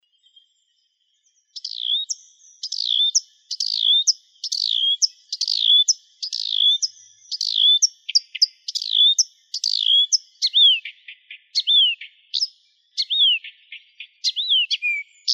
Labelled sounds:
Blyth's Reed Warbler (Acrocephalus dumetorum)
- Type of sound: song
- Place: Brännkyrka Kyrka, Sweden
- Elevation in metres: 30
- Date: 2020-06-08 07:15